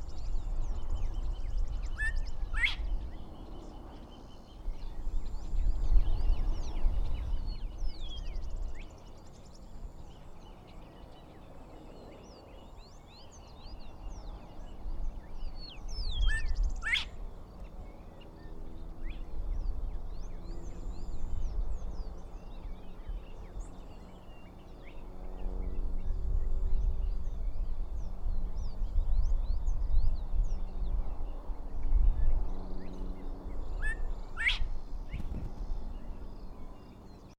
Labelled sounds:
Northern Bobwhite (Colinus virginianus)
- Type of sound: song